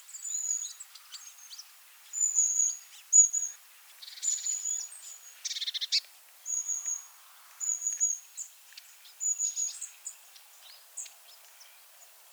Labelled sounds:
Long-tailed Tit (Aegithalos caudatus)